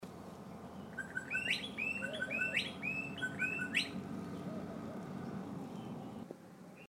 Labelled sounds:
Bokmakierie (Telophorus zeylonus)
- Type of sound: duet
- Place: Matzikama Local Municipality (near Klawer), West Coast DC, Western Cape, South Africa
- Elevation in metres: 40
- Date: 2019-11-12 08:00